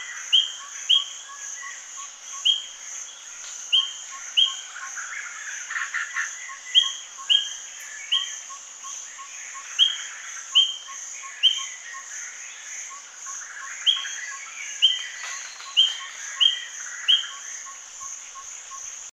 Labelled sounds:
Olive Sunbird (Cyanomitra olivacea)
- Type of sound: call